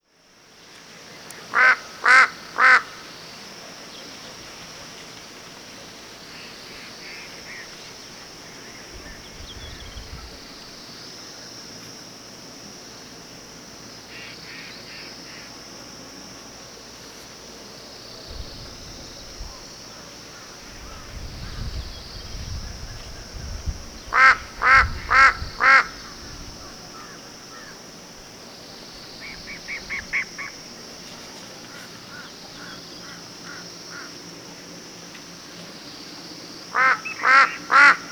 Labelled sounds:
Large-billed Crow (Corvus macrorhynchos)
- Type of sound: call
- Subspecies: intermedius
- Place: Kaski (near Sarangkot), Gandaki, Western Region, Nepal
- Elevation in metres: 1400
- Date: 2023-10-31 06:39